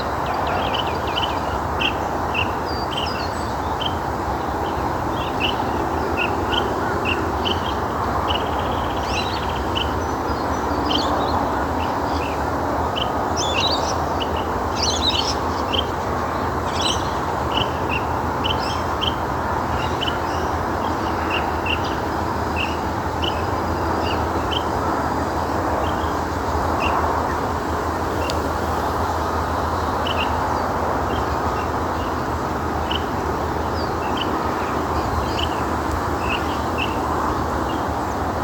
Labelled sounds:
Rainbow Bee-eater (Merops ornatus)
- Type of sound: call